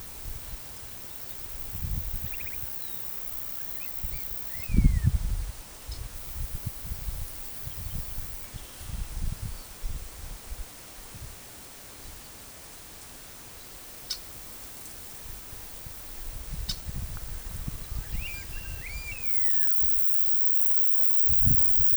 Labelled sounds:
Upland Sandpiper (Bartramia longicauda)